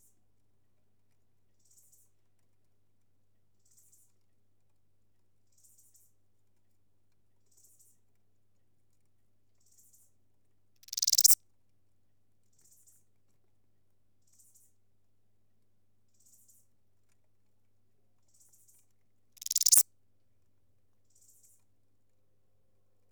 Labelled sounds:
Zapatero's Saddle Bush-cricket (Albarracinia zapaterii)
- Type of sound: calling song